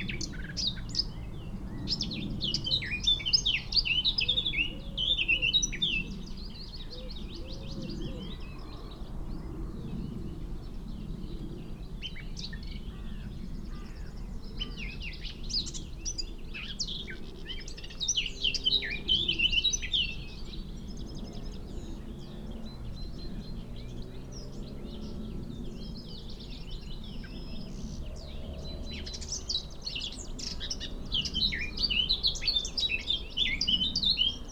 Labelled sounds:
Eurasian Blackcap (Sylvia atricapilla)
- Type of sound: song